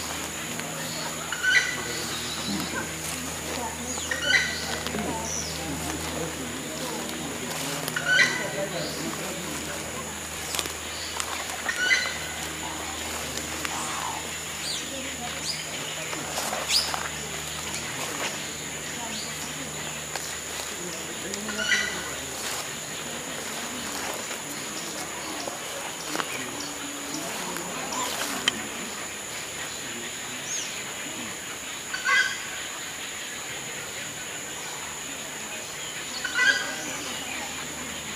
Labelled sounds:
Northern Screamer (Chauna chavaria)
- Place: Charca de Guarinocito, La Dorada, Caldas, Colombia
- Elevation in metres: 180
- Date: 2023-04-11 11:34
- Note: Al menos 12 individuos perchados en la copa de árboles rodeados por potreros y un fragmento de bosque secundario. XC793433 es otra grabación del mismo grupo en el mismo sitio